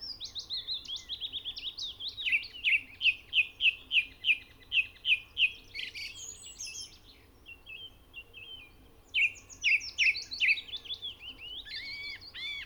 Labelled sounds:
Song Thrush (Turdus philomelos)
- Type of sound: song